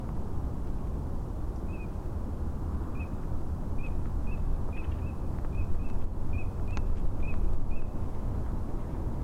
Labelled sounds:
Eurasian Teal (Anas crecca)
- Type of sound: nocturnal flight call
- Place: Fléron, Liège, Wallonie, Belgium
- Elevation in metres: 200
- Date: 2022-04-09 01:02